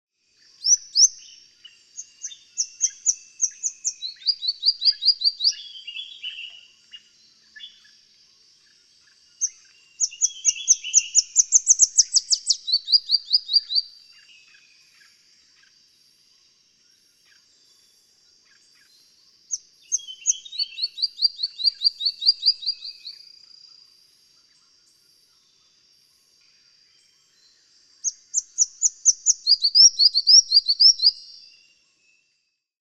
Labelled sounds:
Olive-backed Sunbird (Cinnyris jugularis)
- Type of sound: song
- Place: Rainforest Discovery Center, Sepilok, Sabah, Borneo, Malaysia
- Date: 2017-02-10 06:15